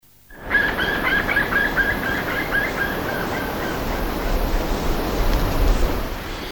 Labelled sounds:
Andean Guan (Penelope montagnii)
- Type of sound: flight call
- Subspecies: montagnii
- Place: Reserva Iguaque (SFF), Villa de Leyva, Boyaca, Colombia
- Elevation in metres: 2850
- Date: 2002-06-26 07:30